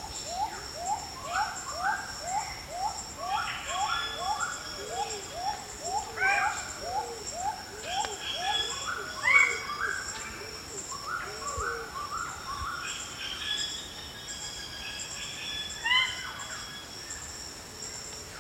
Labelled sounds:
Amboyna Cuckoo-Dove (Macropygia amboinensis)
- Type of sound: song